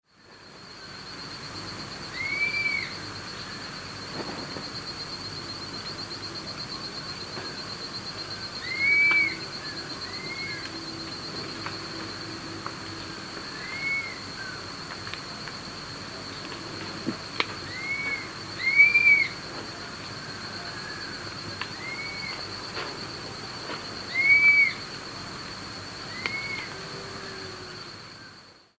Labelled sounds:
Dusky-capped Flycatcher (Myiarchus tuberculifer)
- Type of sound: call
- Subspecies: atriceps
- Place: Azuay: upper Yunguilla Valley, Ecuador
- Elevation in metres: 1650
- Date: 2002-02-28 18:00